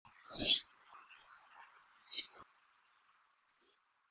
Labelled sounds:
Tawny Owl (Strix aluco)
- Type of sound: call
- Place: East Riddlesden Hall, Keighley, West Yorkshire, UK, United Kingdom
- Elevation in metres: 105
- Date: 2007-04-20 0:30
- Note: begging call of young after noise reduction